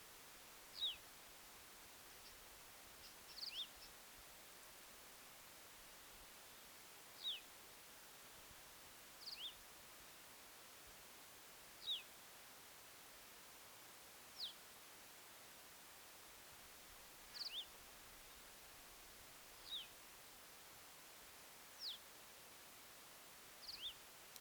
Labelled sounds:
Long-billed Pipit (Anthus similis)
- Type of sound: song
- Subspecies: arabicus
- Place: Al Reeth, Al Reeth, Jazan, Saudi Arabia
- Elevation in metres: 1900
- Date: 2021-05-13 07:30